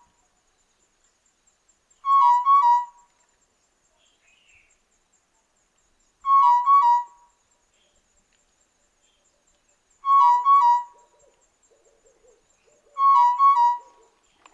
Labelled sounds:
Ethiopian Boubou (Laniarius aethiopicus)
- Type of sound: song